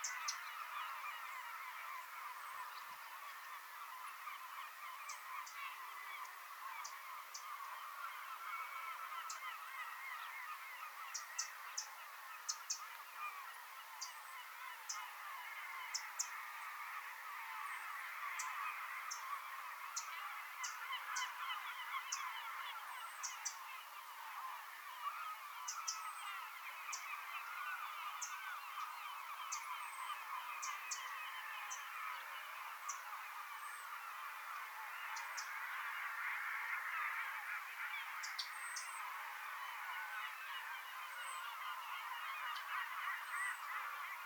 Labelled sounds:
Spotted Flycatcher (Muscicapa striata)
- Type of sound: call